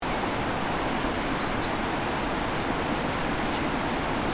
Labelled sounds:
Greenish Elaenia (Myiopagis viridicata)
- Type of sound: call, song
- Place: Santa Fé de Antioquia, Antioquia, Colombia
- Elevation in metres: 700
- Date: 2017-06-23 06:30